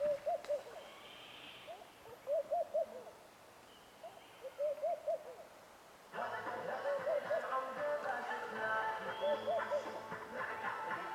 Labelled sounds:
Laughing Dove (Spilopelia senegalensis)
- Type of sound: song
- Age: adult
- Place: Dahab, South Sinai Governorate, Wadi Qnai, Egypt
- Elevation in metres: 90
- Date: 1024-03-04 09:19
- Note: Near the oasis